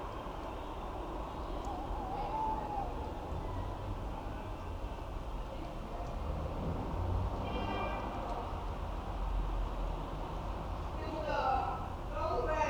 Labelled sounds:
Tawny Owl (Strix aluco)
- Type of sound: song